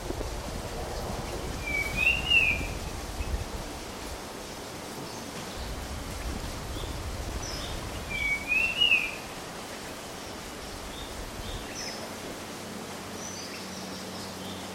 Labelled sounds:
Common Iora (Aegithina tiphia)
- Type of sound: song